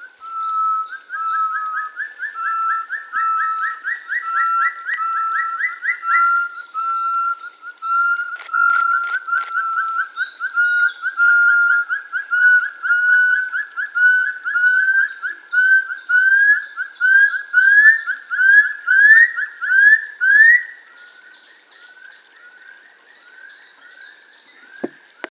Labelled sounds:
Rufous-throated Partridge (Arborophila rufogularis)